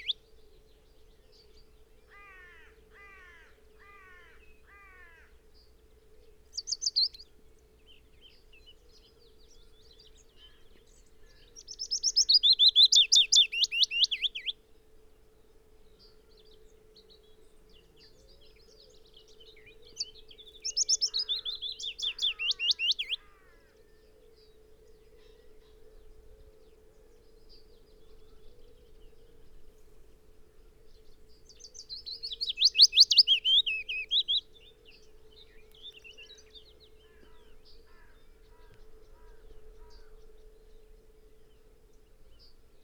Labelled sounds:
Willow Warbler (Phylloscopus trochilus)
- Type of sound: song